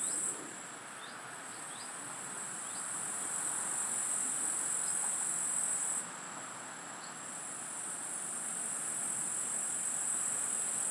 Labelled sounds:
Common Chiffchaff (Phylloscopus collybita)
- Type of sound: call